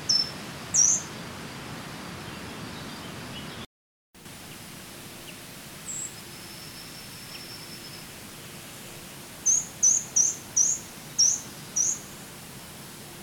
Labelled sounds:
Short-toed Treecreeper (Certhia brachydactyla)
- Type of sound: song (natural) and calls (after playback)